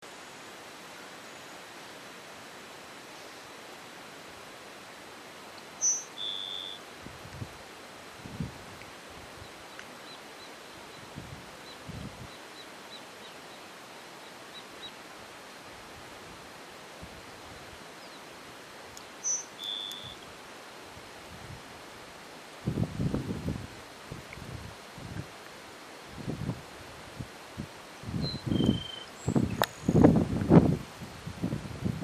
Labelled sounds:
Grassland Sparrow (Ammodramus humeralis)
- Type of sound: song
- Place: Silveira Martins, Rio Grande do Sul, Brazil
- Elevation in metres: 420
- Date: 2013-01-22 09:00